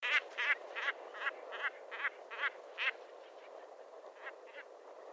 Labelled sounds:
Puna Ibis (Plegadis ridgwayi)
- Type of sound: call
- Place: La Paz: La Cumbre, near La Paz, Bolivia
- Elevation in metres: 4600
- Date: 2015-05-12 14:00
- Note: calling after being flushed